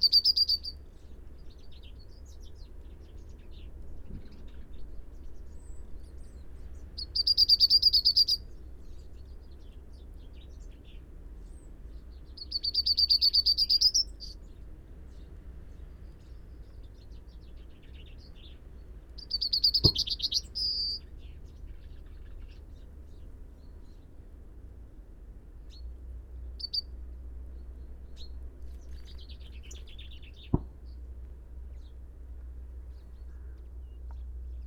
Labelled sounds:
Yellowhammer (Emberiza citrinella)
- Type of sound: song